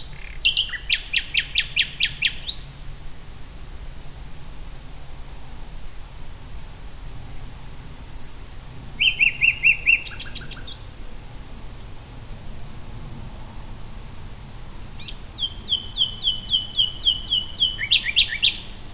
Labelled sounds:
Common Nightingale (Luscinia megarhynchos)
- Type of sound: song